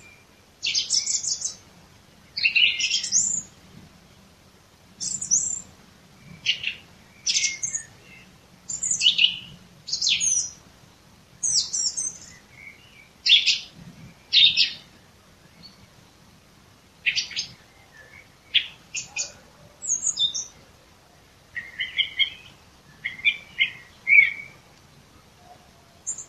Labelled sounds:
Song Thrush (Turdus philomelos)